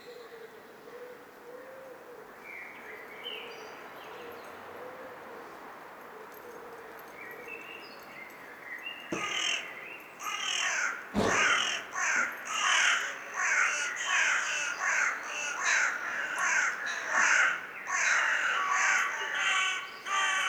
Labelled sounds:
Hooded Crow (Corvus cornix)
- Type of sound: call